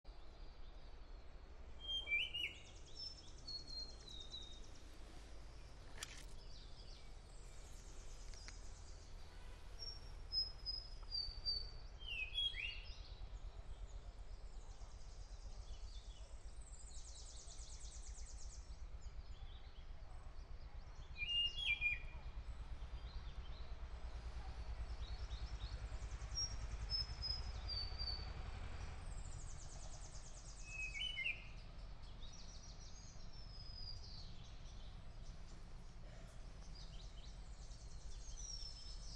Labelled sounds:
Blue-fronted Robin (Cinclidium frontale)
- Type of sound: song
- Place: Hailuogou, Gongga Shan, Sichuan Sheng, China
- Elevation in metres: 2500
- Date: 2016-06-06 08:00
- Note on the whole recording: Same individual as in XC324174